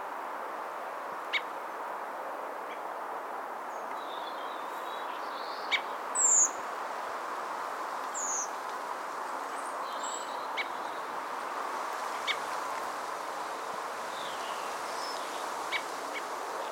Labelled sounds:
Redwing (Turdus iliacus)
- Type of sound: call